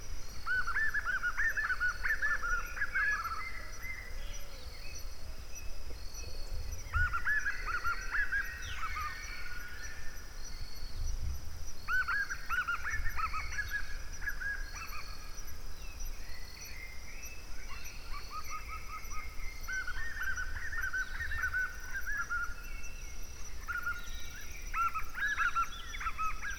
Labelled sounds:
White-eared Puffbird (Nystalus chacuru)
- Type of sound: song